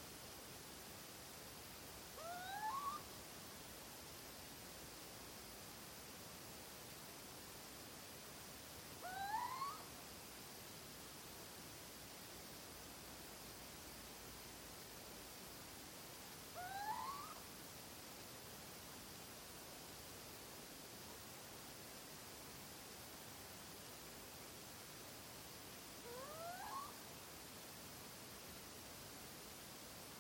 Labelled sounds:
Little Owl (Athene noctua)
- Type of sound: song